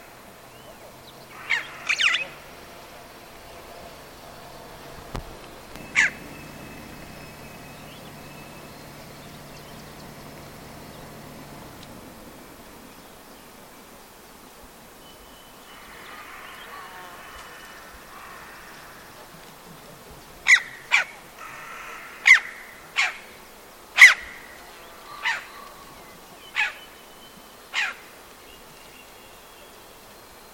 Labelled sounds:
Red-billed Chough (Pyrrhocorax pyrrhocorax)